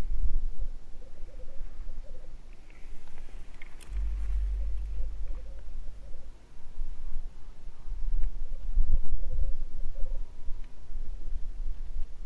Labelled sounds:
Black Grouse (Lyrurus tetrix)